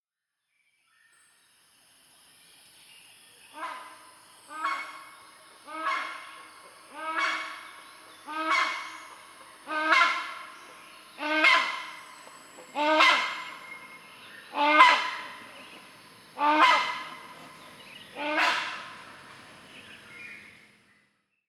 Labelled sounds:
Rhinoceros Hornbill (Buceros rhinoceros)
- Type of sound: flight call
- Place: Taman Negara, Sungai Relau, Merapoh, Pahang, Malaysia
- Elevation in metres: 180
- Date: 2014-03-04 09:00